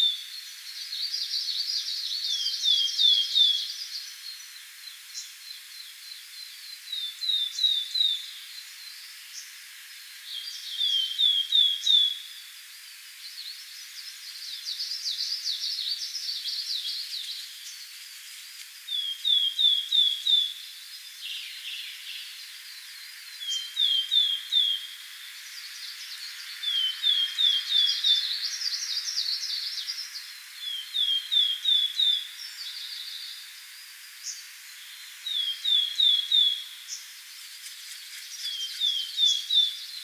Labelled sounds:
Willow Tit (Poecile montanus)
- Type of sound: song